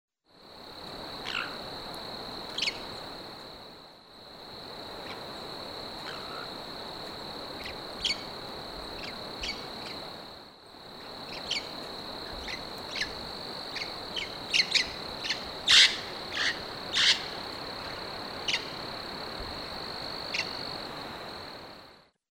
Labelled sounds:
Red-billed Parrot (Pionus sordidus)
- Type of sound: call, flight call
- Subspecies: corallinus
- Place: Napo: Sierra Azul, Ecuador
- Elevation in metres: 2200
- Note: Moore et al. 2013: Bird Sounds of Ecuador DVD Pair perched and in flight. Intervals shortened